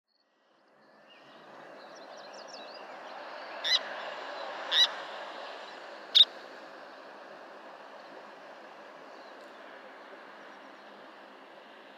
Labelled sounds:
Least Tern (Sternula antillarum)
- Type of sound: alarm call, call, flight call
- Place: Plum Island, Newbury, Essex County, Massachusetts, United States
- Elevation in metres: 10
- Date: 2018-06-25 08:30